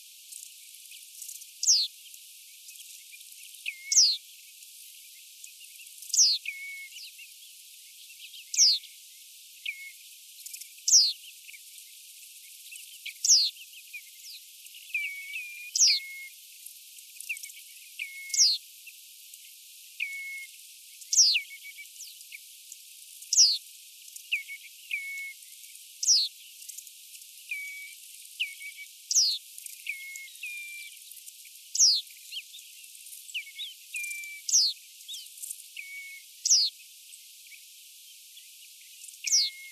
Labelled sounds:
Pallas's Reed Bunting (Emberiza pallasi)
- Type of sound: call
- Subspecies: lydiae
- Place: Erkhee Nuur, Mongolia
- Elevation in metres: 834
- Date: 2010-08-01 17:00